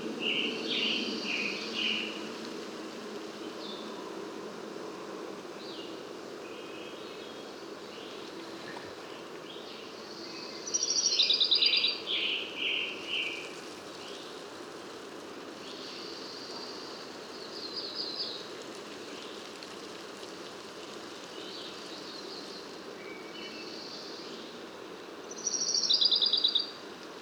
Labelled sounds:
Orange-crowned Warbler (Leiothlypis celata)
- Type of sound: song